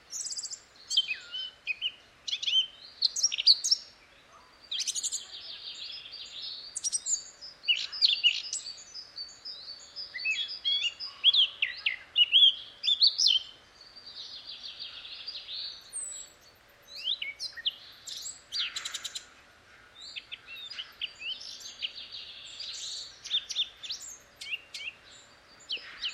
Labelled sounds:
Eurasian Blackcap (Sylvia atricapilla)
- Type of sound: song
- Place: La Faute-sur-Mer, Vendée, Pays de la Loire, France
- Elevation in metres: 10
- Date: 2018-04-17 10:30